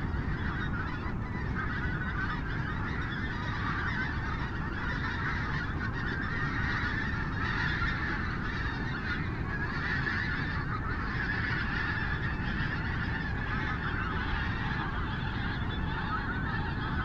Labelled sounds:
Pink-footed Goose (Anser brachyrhynchus)